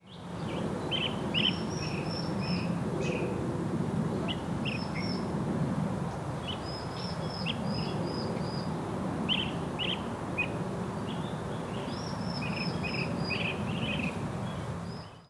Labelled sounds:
Blue-tailed Bee-eater (Merops philippinus)
- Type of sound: call, flight call
- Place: Pulau Dua NR, Kasemen (near Serang City), Kota Serang, Banten, Indonesia
- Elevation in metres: 10
- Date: 2015-02-21 12:00
- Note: Mangrove forest